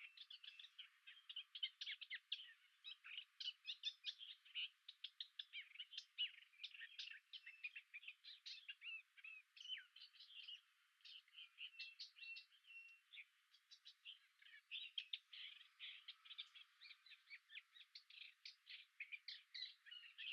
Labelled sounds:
Thick-billed Warbler (Arundinax aedon)
- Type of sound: subsong